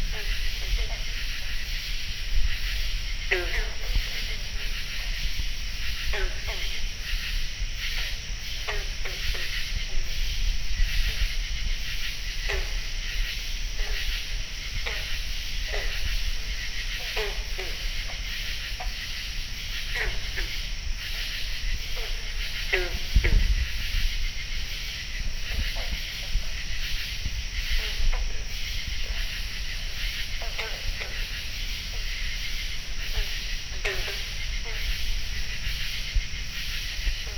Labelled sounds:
Bronze Frog (Aquarana clamitans)
- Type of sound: advertisement call